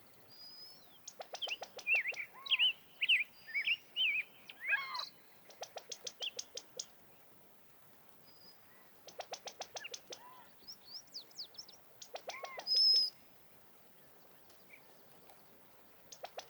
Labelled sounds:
California Quail (Callipepla californica)